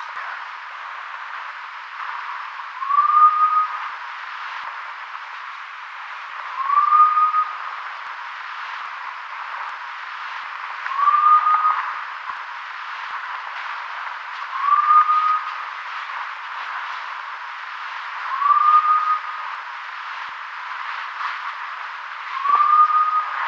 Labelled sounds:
Hill Partridge (Arborophila torqueola)
- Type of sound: song